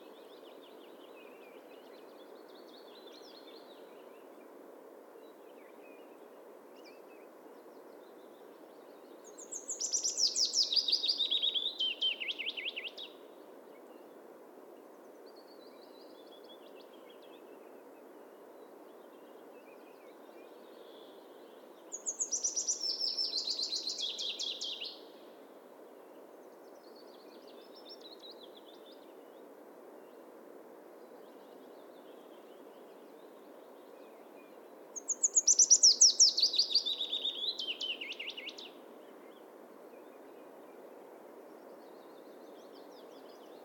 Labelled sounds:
Willow Warbler (Phylloscopus trochilus)
- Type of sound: song